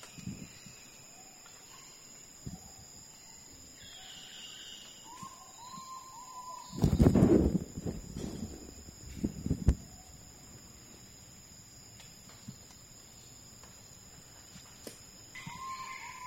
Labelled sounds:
Ivory-breasted Pitta (Pitta maxima)
- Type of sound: song